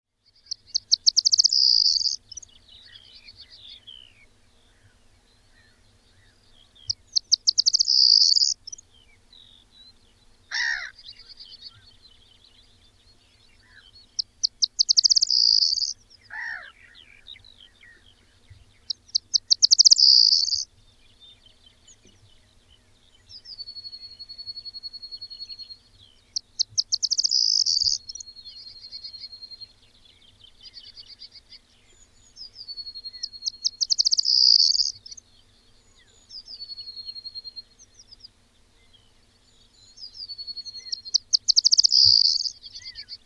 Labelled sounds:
Corn Bunting (Emberiza calandra)
- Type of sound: song
- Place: Tørring Mark, Ry, Skanderborg Municipality, Central Denmark Region, Denmark
- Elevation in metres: 90
- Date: 2002-07-03 20:00